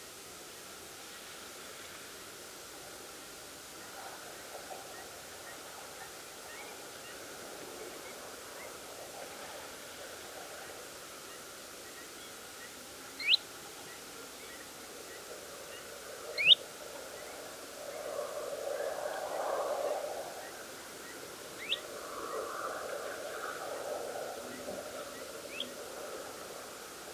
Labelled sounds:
Kentish Plover (Charadrius alexandrinus)
- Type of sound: alarm call, flight call, nocturnal flight call
- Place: Hyères, Var, Provence-Alpes-Côte d'Azur, France
- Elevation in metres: 0
- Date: 2020-04-10 04:00